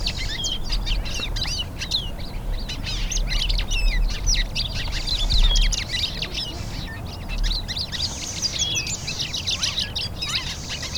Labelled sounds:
Hooded Siskin (Spinus magellanicus)
- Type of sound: song
- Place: Putre, CH, Chile
- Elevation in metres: 3550
- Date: 2005-12-09 06:42
- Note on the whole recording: Habitat: edge of fields in scrub above village. Weather: Clear, sunny. Perch height: 1m. Distance to observer: 15m. Id-ed by: Sight. Sex of main vocalizer: M. Number vocalizing: 1